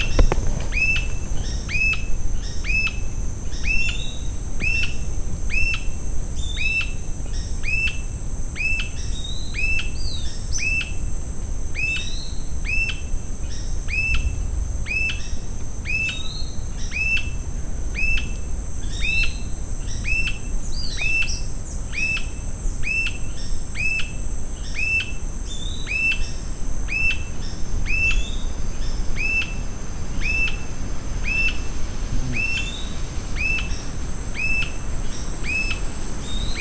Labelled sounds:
Bluish-fronted Jacamar (Galbula cyanescens)
- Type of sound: song
- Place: CICRA, PE, Peru
- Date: 2007-05-12 09:57
- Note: Habitat: Secondary forest/riverine. Weather: Cool, windy, thundery. Perch height: 1.5m. Distance to observer: 6m. Id-ed by: Sight. Sex of main vocalizer: M. Number vocalizing: 1